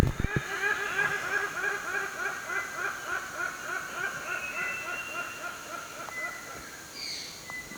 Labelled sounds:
Black-and-white-casqued Hornbill (Bycanistes subcylindricus)
- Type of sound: song
- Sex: female, male
- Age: adult
- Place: Kakamega Forest Reserve, Kenya
- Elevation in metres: 1600
- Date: 2023-06-05 07:00